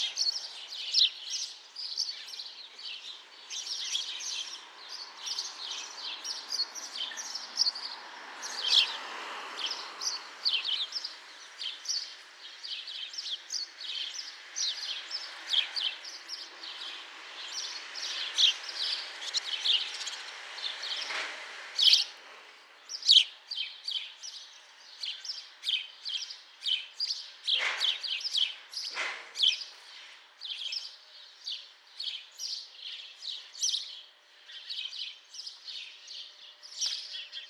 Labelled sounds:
Italian Sparrow (Passer italiae)